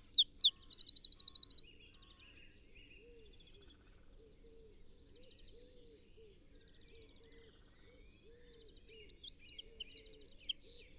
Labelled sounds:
Eurasian Wren (Troglodytes troglodytes)
- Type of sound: song